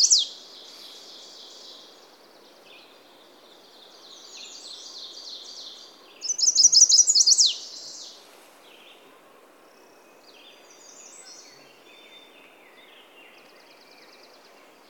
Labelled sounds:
Chestnut-sided Warbler (Setophaga pensylvanica)